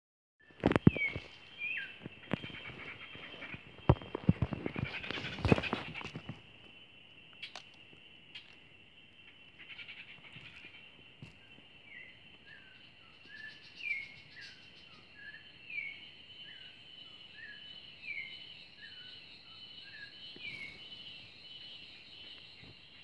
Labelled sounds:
Sooty Ant Tanager (Habia gutturalis)
- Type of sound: call, song
- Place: El Paujil ProAves reserve, Colombia
- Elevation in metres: 240
- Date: 2016-07-20 10:00